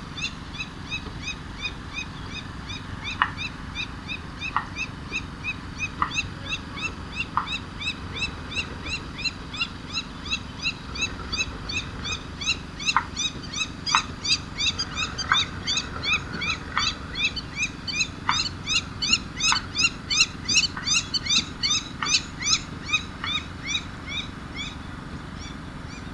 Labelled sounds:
African Wattled Lapwing (Vanellus senegallus)